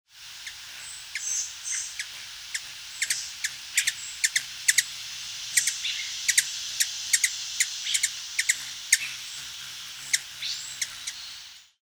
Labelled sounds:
Ruby-throated Hummingbird (Archilochus colubris)
- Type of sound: call
- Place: Elkins Park, PA, United States
- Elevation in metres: 60
- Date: 2013-07-24 07:00